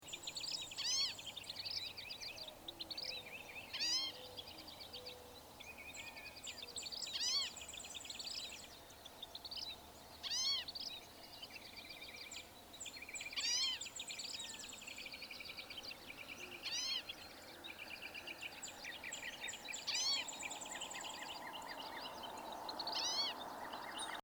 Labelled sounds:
Green-tailed Towhee (Pipilo chlorurus)
- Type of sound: call
- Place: Catalina State Park site A16, Pima County, Arizona, United States
- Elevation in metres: 800
- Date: 2015-03-31 06:00